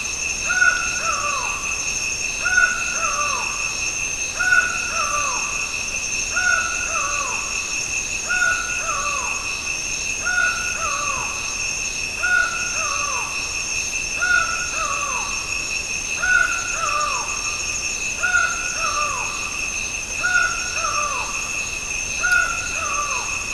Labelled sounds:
Laughing Falcon (Herpetotheres cachinnans)
- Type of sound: song